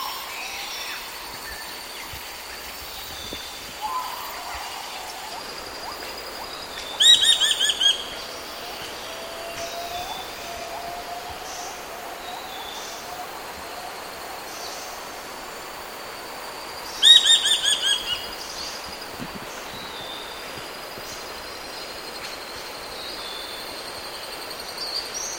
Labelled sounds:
Crimson-winged Woodpecker (Picus puniceus)
- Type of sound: call